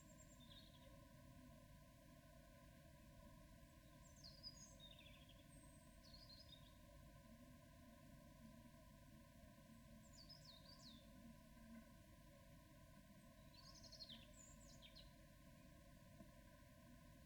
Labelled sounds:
Common Blackbird (Turdus merula)